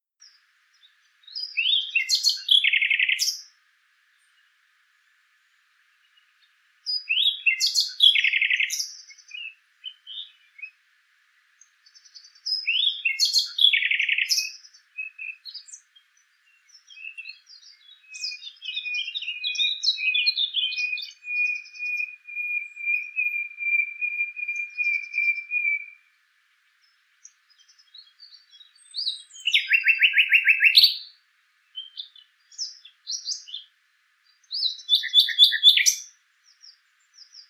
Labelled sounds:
Common Nightingale (Luscinia megarhynchos)
- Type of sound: song
- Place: Freudenstadt, Germany
- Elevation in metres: 20
- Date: 2018-04-20 00:00